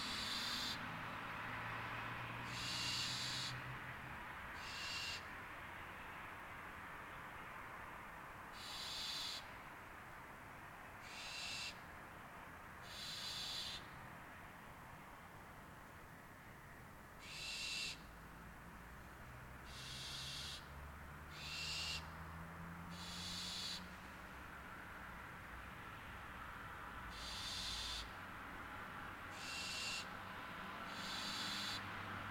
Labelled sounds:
Western Barn Owl (Tyto alba)